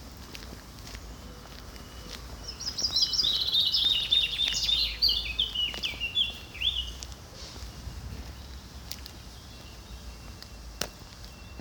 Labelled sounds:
Eurasian Blackcap (Sylvia atricapilla)
- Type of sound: song